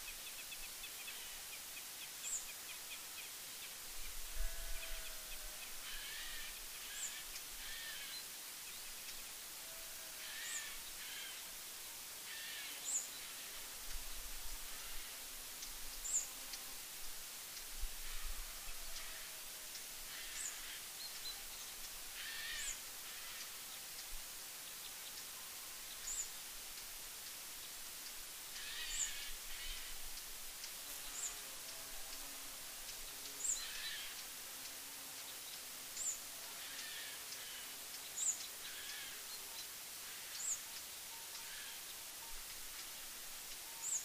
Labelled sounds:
Hawfinch (Coccothraustes coccothraustes)